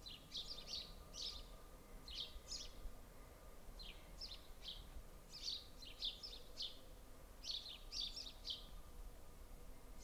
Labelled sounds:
House Sparrow (Passer domesticus)